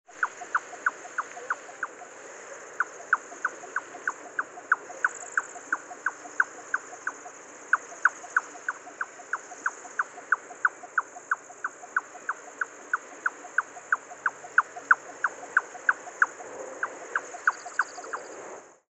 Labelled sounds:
Jungle Nightjar (Caprimulgus indicus)
- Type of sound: song
- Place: Bokkapuram area, The Nilgiris County, Tamil Nadu, India
- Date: 2017-04-17 19:00